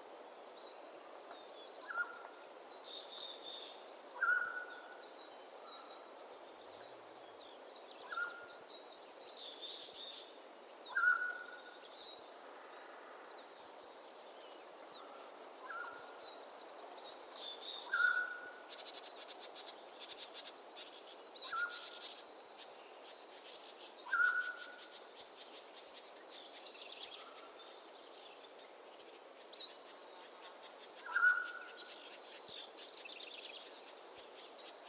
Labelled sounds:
Mountain Quail (Oreortyx pictus)